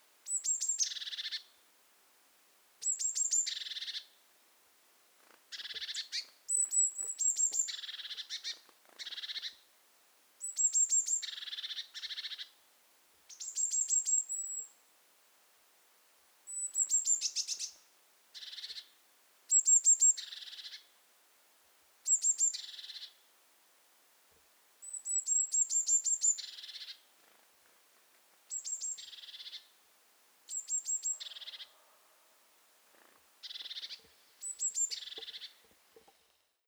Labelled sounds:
Eurasian Blue Tit (Cyanistes caeruleus)
- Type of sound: call